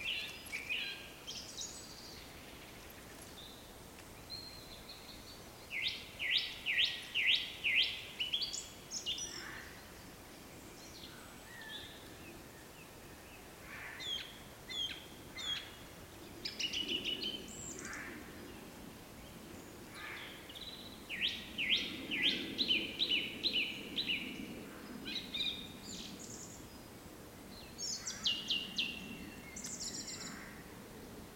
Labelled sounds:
Song Thrush (Turdus philomelos)
- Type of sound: song